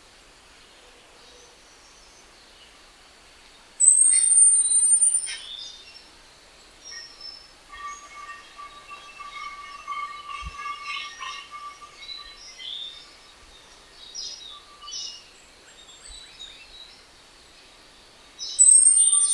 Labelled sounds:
Timor Stubtail (Urosphena subulata)
- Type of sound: song